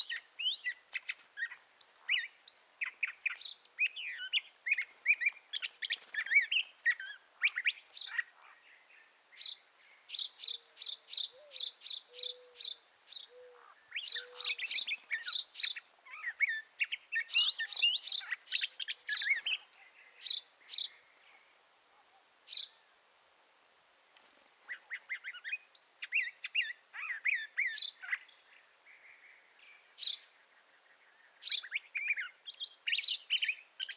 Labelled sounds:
Curve-billed Thrasher (Toxostoma curvirostre)
- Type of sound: song